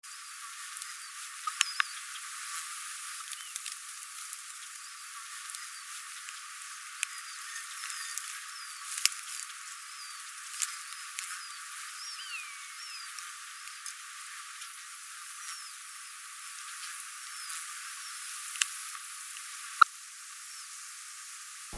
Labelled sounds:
Montagu's Harrier (Circus pygargus)
- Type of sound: begging call
- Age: juvenile
- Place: Novoye Bakhtiarovo, Batyrevskiy rayon, Chuvash Republic, Russian Federation
- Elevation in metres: 140
- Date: 2014-07-23 11:00